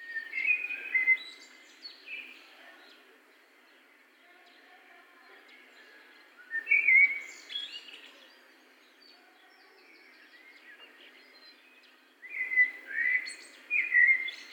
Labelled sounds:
Common Blackbird (Turdus merula)
- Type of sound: song